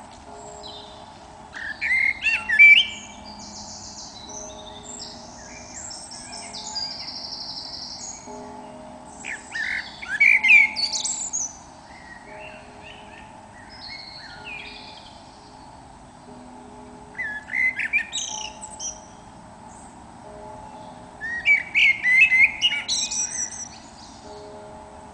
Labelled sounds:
Common Blackbird (Turdus merula)
- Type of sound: song